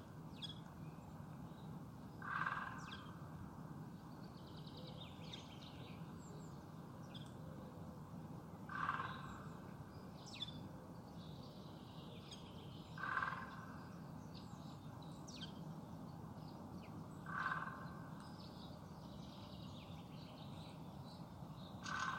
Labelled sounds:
Great Spotted Woodpecker (Dendrocopos major)
- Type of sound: drumming